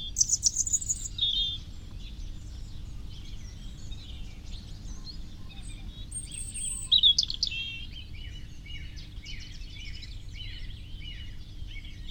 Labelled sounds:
European Robin (Erithacus rubecula)
- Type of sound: song